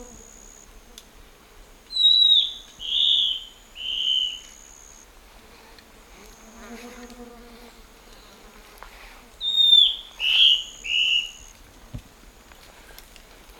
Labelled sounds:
Black-spotted Bare-eye (Phlegopsis nigromaculata)
- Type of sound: song
- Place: Palestina, Baures, Itenez, Beni Department, Bolivia
- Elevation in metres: 170
- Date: 2020-11-03 16:09